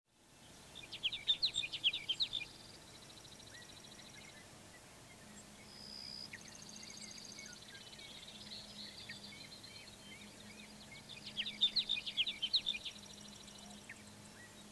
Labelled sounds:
Sagebrush Sparrow (Artemisiospiza nevadensis)
- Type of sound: song
- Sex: male
- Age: adult
- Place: Waterville, Douglas County, Washington, United States
- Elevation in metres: 650
- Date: 1992-04-26 06:30
- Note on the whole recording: Sennheiser directional mics stereo, with Marantz cassette deck